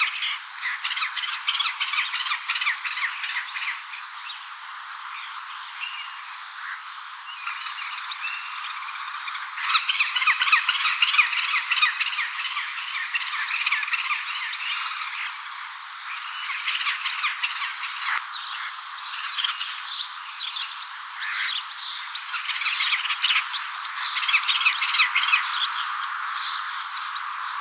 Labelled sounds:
Great Spotted Cuckoo (Clamator glandarius)